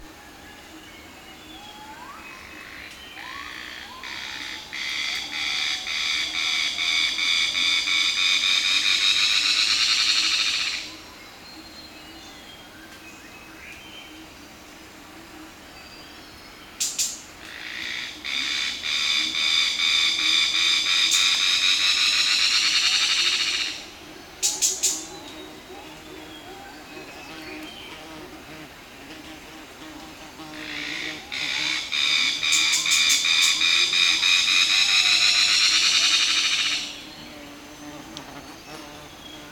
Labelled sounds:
Fire-tufted Barbet (Psilopogon pyrolophus)
- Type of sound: song
- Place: Fraser's Hill, Pahang, Malaysia
- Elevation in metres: 1200
- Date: 2012-10-25 16:00